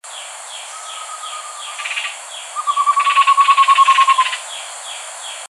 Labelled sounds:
Crescent-chested Babbler (Cyanoderma melanothorax)
- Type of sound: song
- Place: Gunung Gede National Park, Java, Indonesia
- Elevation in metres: 1350
- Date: 2009-06-08